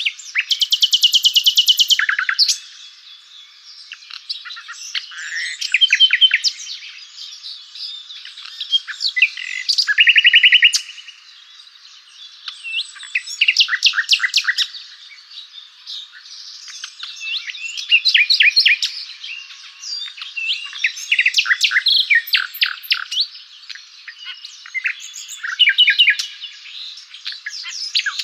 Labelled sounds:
Common Nightingale (Luscinia megarhynchos)
- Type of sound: song